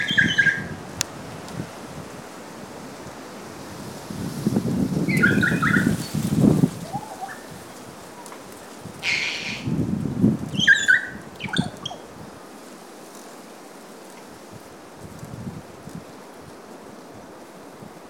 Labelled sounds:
New Zealand Kaka (Nestor meridionalis)
- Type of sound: call, flight call
- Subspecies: meridionalis
- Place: Oban, Halfmoon Bay, Stewart Is., New Zealand
- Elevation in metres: 10
- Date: 2018-11-16 21:00
- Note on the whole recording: Up to four different birds preparing to roost behind our lodging